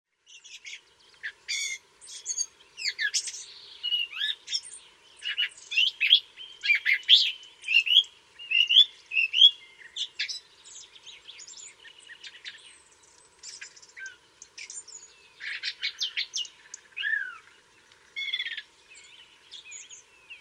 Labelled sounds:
Song Thrush (Turdus philomelos)
- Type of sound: song, subsong
- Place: Deidesheim (near Bad Dürkheim), Rhineland-Palatinate, Germany
- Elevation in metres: 190
- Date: 2013-03-28 07:30